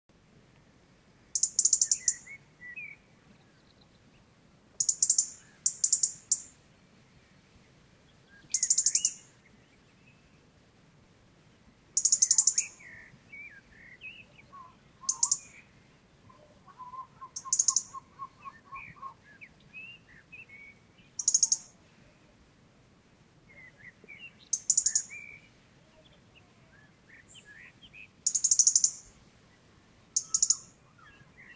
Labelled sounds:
European Robin (Erithacus rubecula)
- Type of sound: call
- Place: Dahme-Spreewald (near Heidesee), Brandenburg, Germany
- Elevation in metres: 30
- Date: 2015-07-18 04:20